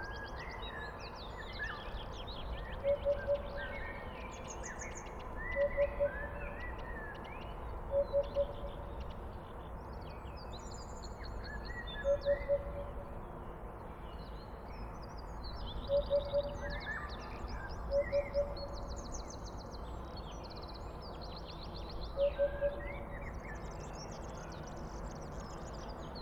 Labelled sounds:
Eurasian Hoopoe (Upupa epops)
- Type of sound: song